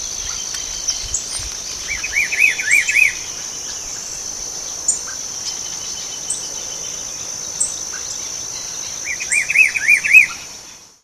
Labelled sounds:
Rufous-browed Peppershrike (Cyclarhis gujanensis)
- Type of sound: song